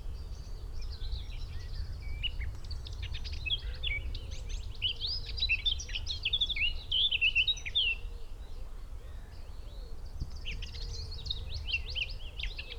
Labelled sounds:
Eurasian Blackcap (Sylvia atricapilla)
- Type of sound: song